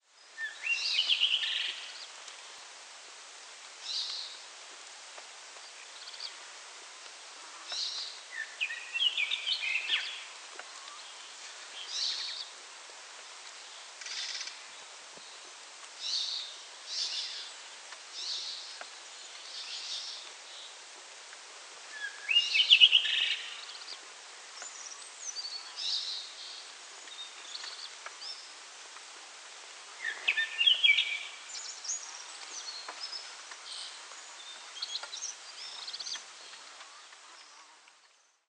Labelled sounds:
Common Rock Thrush (Monticola saxatilis)
- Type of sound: song
- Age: adult
- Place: Gobi Gurvansaikhan National Park, Khankhongor, Umnugovi, Mongolia
- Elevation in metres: 2300
- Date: 2013-05-14 10:00